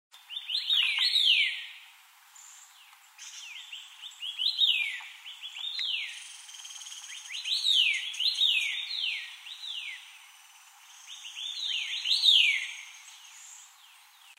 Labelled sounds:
White-eared Sibia (Heterophasia auricularis)
- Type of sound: song
- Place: Tai'an Township, Miaoli County, Taiwan Province, Taiwan
- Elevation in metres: 1300
- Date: 2018-03-28 13:30